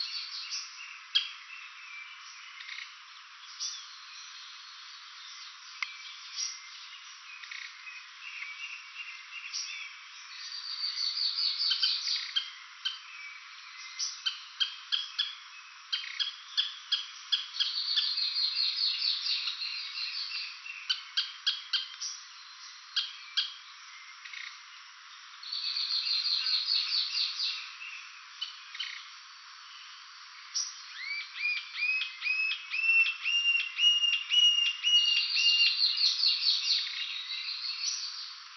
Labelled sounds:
Bluish-fronted Jacamar (Galbula cyanescens)
- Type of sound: song